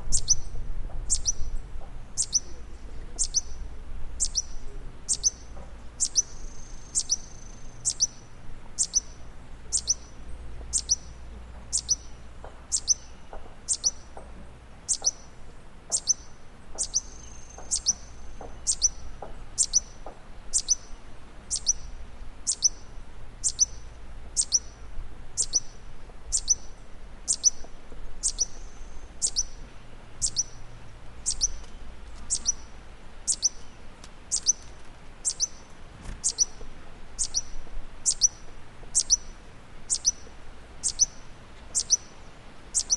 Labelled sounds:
Lesser Violetear (Colibri cyanotus)
- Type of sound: song